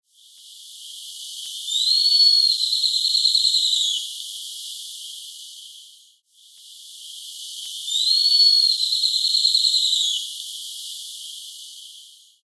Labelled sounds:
Scarlet-breasted Fruiteater (Pipreola frontalis)
- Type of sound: song
- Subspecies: squamipectus
- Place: Morona-Santiago: w-slope Cord. de Cutucú, Ecuador
- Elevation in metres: 1500
- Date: 2002-08-19 08:00
- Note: Moore et al. 2013: Bird Sounds of Ecuador DVD Very similar to before playback. Looped once